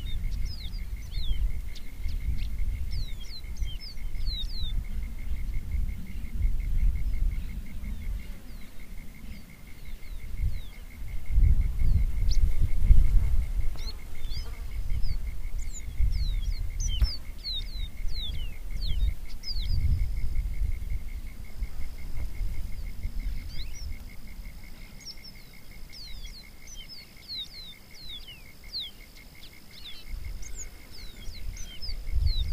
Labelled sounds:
Pearly-bellied Seedeater (Sporophila pileata)
- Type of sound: song